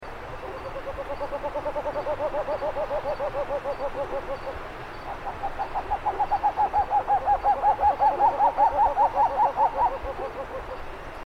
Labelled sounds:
Long-tufted Screech Owl (Megascops sanctaecatarinae)
- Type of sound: song
- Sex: female, male
- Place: Arroyo Aguará, Reserva de Usos Múltiples Guaraní, departamento. Guaraní, Misiones, Argentina
- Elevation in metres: 440
- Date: 2005-10-04 19:30
- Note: El 4 de octubre 2005 entre las 19:30-20:00 hs, Dueto macho y hembra de Megascops sanctaecatarinae grabados cerca del arroyo Aguará en la Reserva de Usos Múltiples Guaraní, departamento Guaraní, Misiones